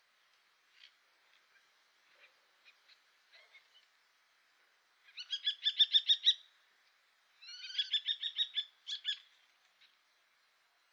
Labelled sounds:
Common Kestrel (Falco tinnunculus)